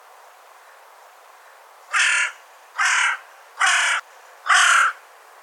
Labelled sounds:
Carrion Crow (Corvus corone)
- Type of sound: call
- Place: Greifswald, Mecklenburg-Vorpommern, Germany
- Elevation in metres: 0
- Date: 2020-11-14 08:14
- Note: Tascam DR-100 MKIII + Sennheiser MK-400; pegel triggered at -24dB; wav: 48kHz 24bit; mp3: 320 kBps, HP500Hz24dB, NR12dB